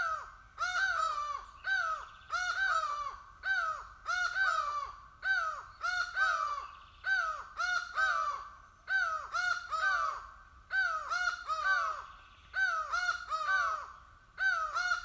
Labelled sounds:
Laughing Falcon (Herpetotheres cachinnans)
- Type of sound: duet